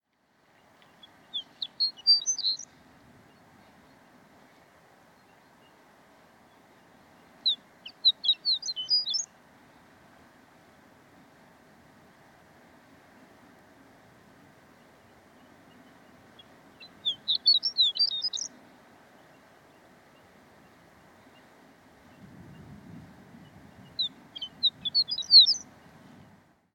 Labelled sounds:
Horned Lark (Eremophila alpestris)
- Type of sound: song
- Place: Björkfjället, Ammarnäs, Västerbottens län, Sweden
- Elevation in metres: 850
- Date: 2020-06-23 05:00